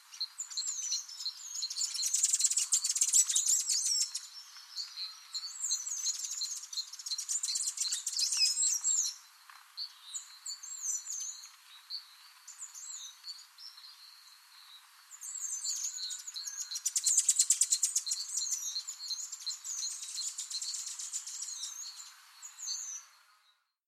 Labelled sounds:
Piura Hemispingus (Sphenopsis piurae)
- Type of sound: song
- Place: Reserva Bosque Hanne, Utuana, Loja, Ecuador
- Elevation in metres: 1400
- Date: 2015-01-15 09:00